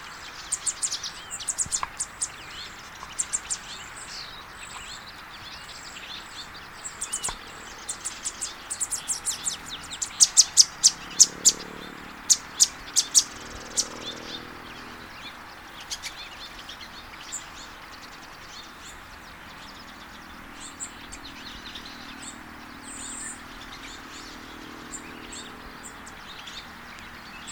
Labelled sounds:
American Yellow Warbler (Setophaga aestiva)